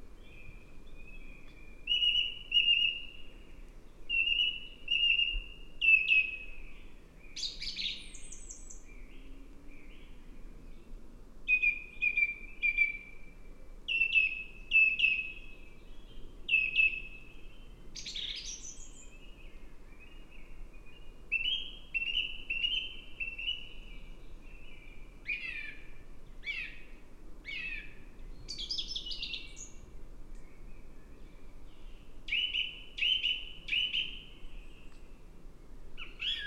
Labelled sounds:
Song Thrush (Turdus philomelos)
- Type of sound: song